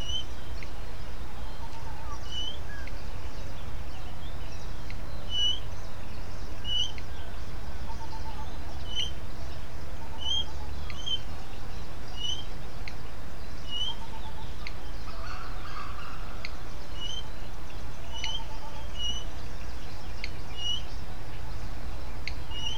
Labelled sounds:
White-bellied Blue Robin (Sholicola albiventris)
- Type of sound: song